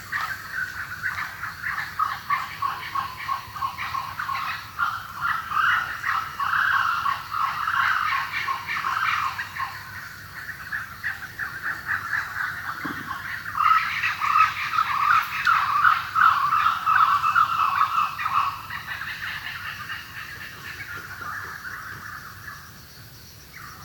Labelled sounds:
Blue-winged Kookaburra (Dacelo leachii)
- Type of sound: dawn song, duet
- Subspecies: cervina
- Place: Batchelor, Coomalie Shire, Northern Territory, Australia
- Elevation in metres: 110
- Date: 2021-08-22 06:20